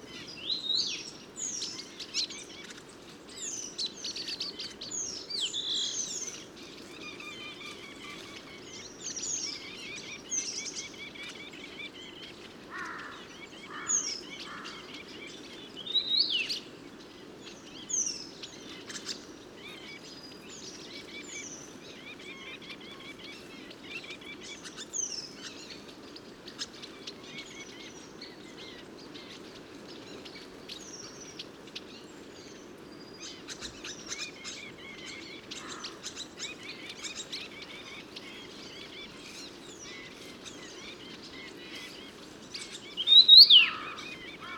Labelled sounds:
Taiwan Yuhina (Yuhina brunneiceps)
- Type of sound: call